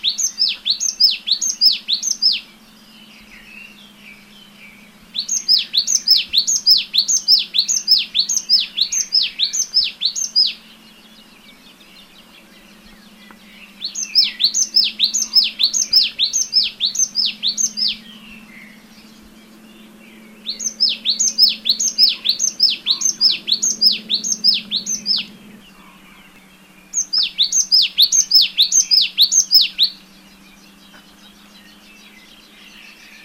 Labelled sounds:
Cinereous Tit (Parus cinereus)
- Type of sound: song